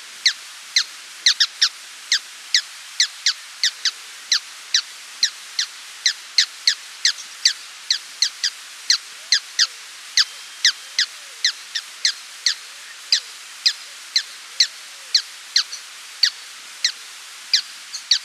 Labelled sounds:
Yellow-chinned Spinetail (Certhiaxis cinnamomeus)